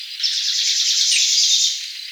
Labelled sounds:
Cinnamon Bracken Warbler (Bradypterus cinnamomeus)
- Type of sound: song
- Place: Vikongwa camp and general area, Ndundulu, Udzungwa Mts, Tanzania
- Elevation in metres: 1385
- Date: 2018-11-02 08:10